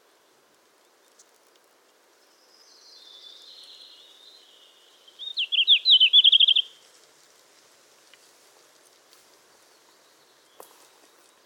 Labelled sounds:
Red-flanked Bluetail (Tarsiger cyanurus)
- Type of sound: song